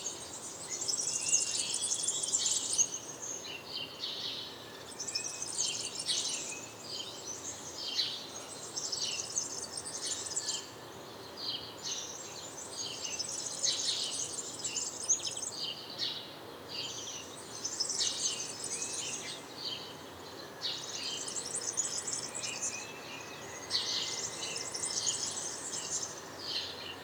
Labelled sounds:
European Serin (Serinus serinus)
- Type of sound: song